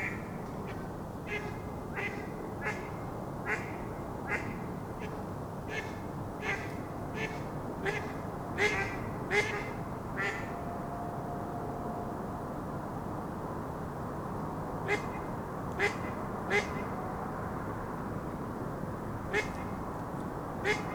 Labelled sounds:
Mallard (Anas platyrhynchos)
- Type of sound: autumn call